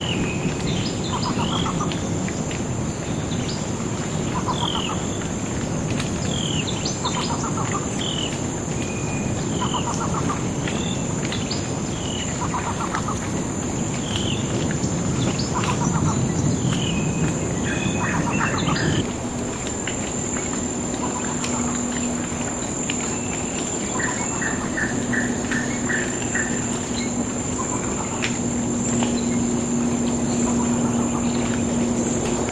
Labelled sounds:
Red-legged Crake (Rallina fasciata)
- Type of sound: call
- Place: Central Catchment Nature Reserve, Singapore
- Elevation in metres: 60
- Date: 2013-08-12 09:30
- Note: From the forest surrounding the tower